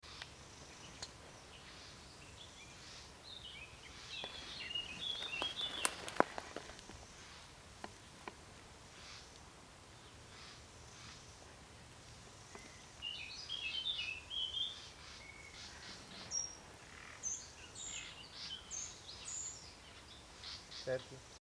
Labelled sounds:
Common Nightingale (Luscinia megarhynchos)
- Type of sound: alarm call
- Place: Ajuda, Salvador e Santo Ildefonso (near Badajoz), Badajoz, Extremadura, Spain
- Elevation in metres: 160
- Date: 2017-07-22 10:30